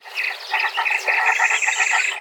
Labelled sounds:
Little Rush Warbler (Bradypterus baboecala)
- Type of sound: call, song
- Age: adult
- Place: City of Matlosana (near Klerksdorp), Southern DC, North West, South Africa
- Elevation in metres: 1400
- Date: 2021-10-30 16:00
- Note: Calling from small river